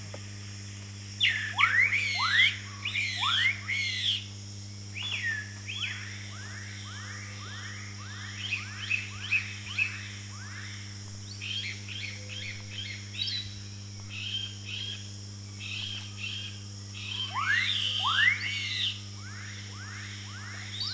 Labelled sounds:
Black-capped Donacobius (Donacobius atricapilla)
- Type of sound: song
- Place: Cocha Cashu Biological Station, Manu National Park, Peru
- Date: 2001-09-30